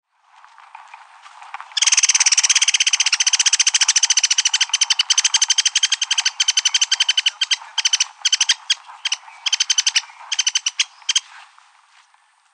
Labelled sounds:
Yellow-lored Bristlebill (Bleda notatus)
- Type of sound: alarm rattle
- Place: Gwassi Hills, Kenya
- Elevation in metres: 2150
- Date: 2015-10-29 15:00